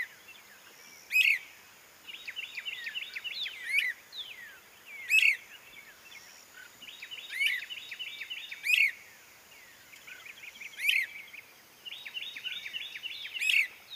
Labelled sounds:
Great Crested Flycatcher (Myiarchus crinitus)
- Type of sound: dawn song